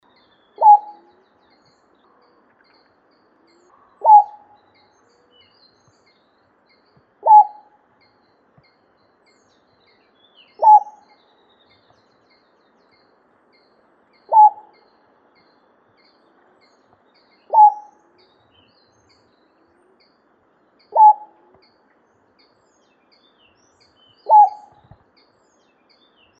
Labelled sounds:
Rufous-headed Ground Roller (Atelornis crossleyi)
- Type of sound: song
- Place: Ranomafana National Park, Vohiparara, Madagascar
- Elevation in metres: 950
- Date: 2012-11-13